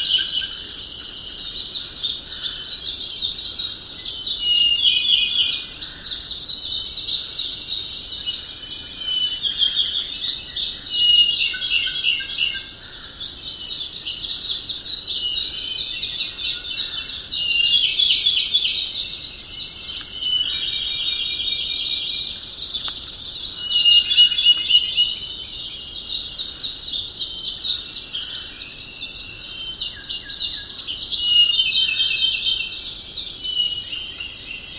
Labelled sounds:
Ryukyu Robin (Larvivora komadori)